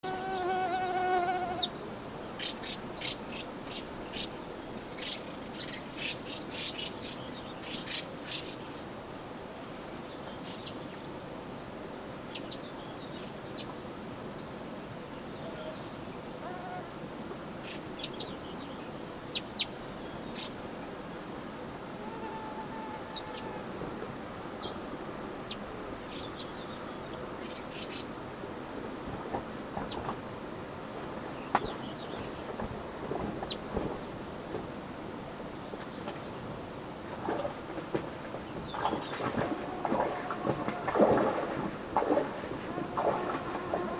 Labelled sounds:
Siberian House Martin (Delichon lagopodum)
- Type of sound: alarm call, flight call
- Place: Momskiy Natsional'nyy Ulus, Sakha Republic, Russian Federation
- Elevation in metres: 360
- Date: 2021-06-19 16:30